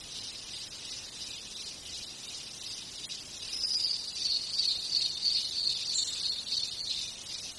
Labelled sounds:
Long-tailed Broadbill (Psarisomus dalhousiae)
- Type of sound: song
- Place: Fraser's Hill, Pahang, Malaysia
- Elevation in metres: 1200
- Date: 2015-03-27 15:30